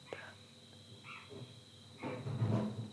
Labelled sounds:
Australian Owlet-nightjar (Aegotheles cristatus)
- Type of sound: call
- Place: Lindum Farm, Shire of Perenjori, Western Australia, Australia
- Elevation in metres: 340
- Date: 2022-09-27 20:00